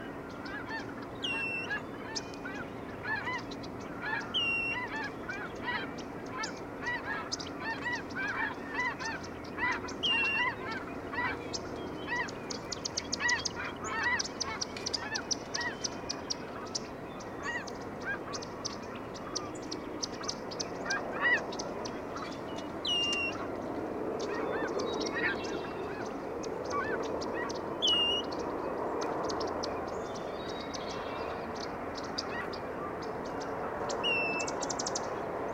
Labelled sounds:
Say's Phoebe (Sayornis saya)
- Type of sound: call
- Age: adult
- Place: Calipatria, Imperial County, California, United States
- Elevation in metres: -70
- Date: 2020-01-03 08:33